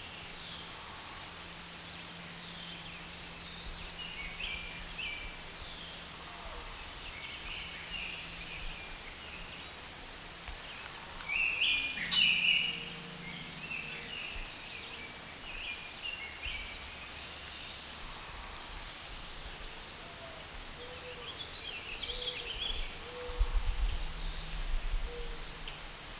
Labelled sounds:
Red-winged Blackbird (Agelaius phoeniceus)